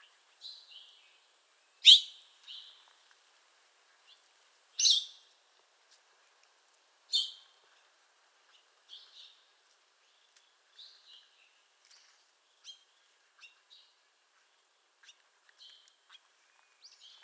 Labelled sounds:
Mexican Jay (Aphelocoma wollweberi)
- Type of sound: call